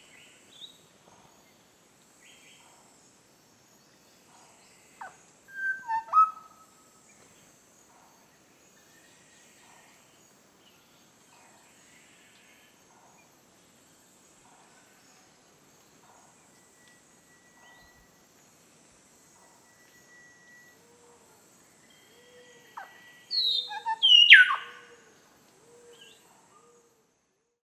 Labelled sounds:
Sepik-Ramu Shrikethrush (Colluricincla tappenbecki)
- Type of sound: song